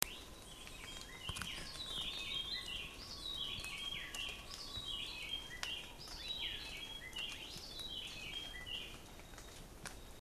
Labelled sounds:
Grey-breasted Wood Wren (Henicorhina leucophrys)
- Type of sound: song
- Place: Bolivia Urpuma, Sandillani, PNN Cotapata, La Paz, Bolivia
- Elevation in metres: 1950